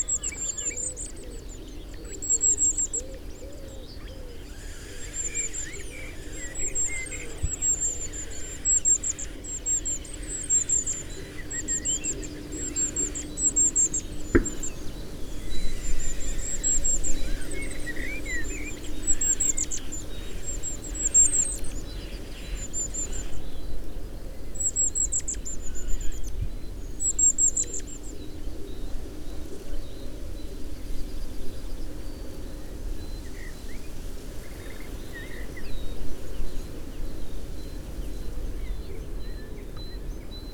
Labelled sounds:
Long-tailed Tit (Aegithalos caudatus)
- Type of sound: call